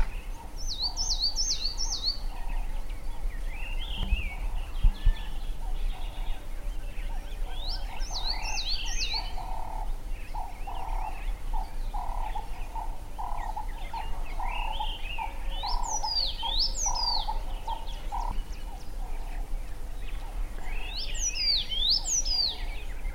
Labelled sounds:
Cabanis's Bunting (Emberiza cabanisi)
- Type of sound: song